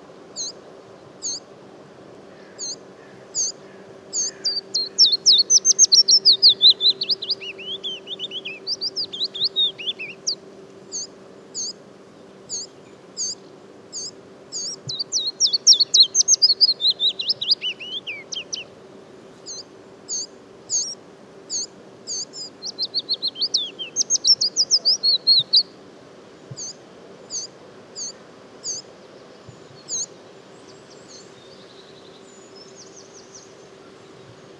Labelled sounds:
Willow Warbler (Phylloscopus trochilus)